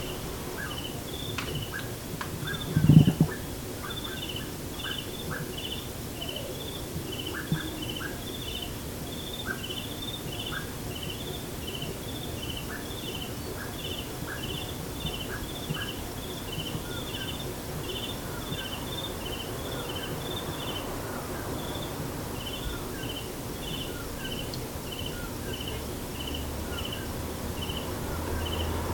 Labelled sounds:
Common Poorwill (Phalaenoptilus nuttallii)
- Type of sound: call, flight call, song
- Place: East Loma Alta Drive, Altadena, Los Angeles County, California, United States
- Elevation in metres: 460
- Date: 2018-04-02 21:00
- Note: Three distinct vocalizations by a common poorwill perched at the top of a roadcut in a patch of chaparral at the north edge of suburban Altadena. The "poor-will-o" calls were softer than usual for this species. Recorded at a range of about 10 meters. Equipment: Sony PCM-M10 recorder, a Sennheiser ME62 microphone, and a Telinga 0.56 m parabolic dish. Edits: trimmed and normalized to -3 dB. Loud insects and some handling noise are also audible